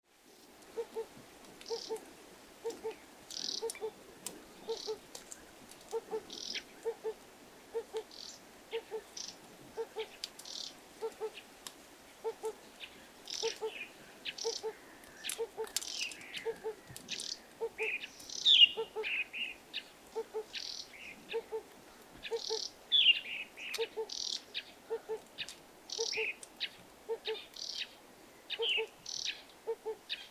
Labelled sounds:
Oriental Cuckoo (Cuculus optatus)
- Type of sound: song
- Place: HanGu, Tianjin, China
- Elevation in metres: 10
- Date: 2020-05-19 15:30